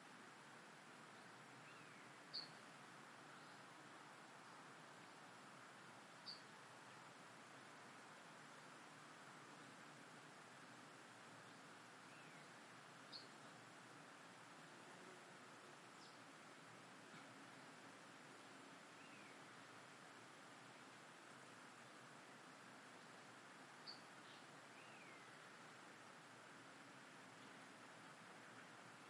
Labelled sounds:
Common Buzzard (Buteo buteo)
- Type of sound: flight call